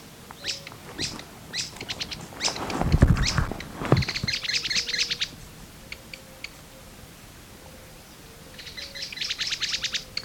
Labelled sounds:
Necklaced Spinetail (Synallaxis stictothorax)